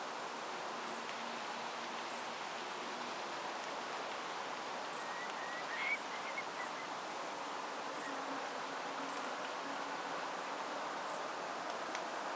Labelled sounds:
Eurasian Curlew (Numenius arquata)
- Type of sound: nocturnal flight call
- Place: Montreuil, Seine-Saint-Denis, Île-de-France, France
- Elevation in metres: 120
- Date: 2020-08-24 02:30